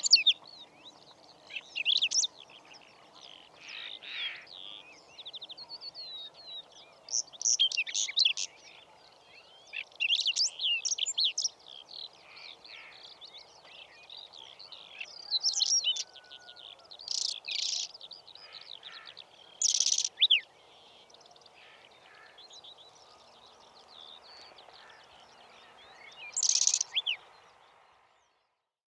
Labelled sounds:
Whinchat (Saxicola rubetra)
- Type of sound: song